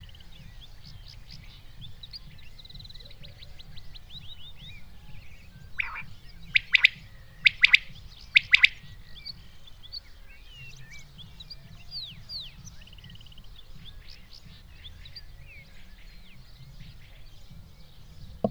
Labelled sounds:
Atlantic Canary (Serinus canaria)
- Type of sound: song
- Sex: male
- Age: adult
- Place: Paul da Pedreira do Cabo Da Praia, Praia da Vitória, Azores, Portugal
- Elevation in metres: 0
- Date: 2023-06-19 18:52